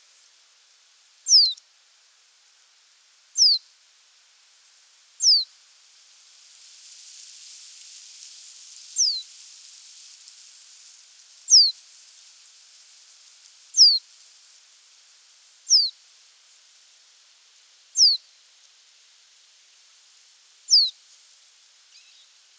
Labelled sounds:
Common Reed Bunting (Emberiza schoeniclus)
- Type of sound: call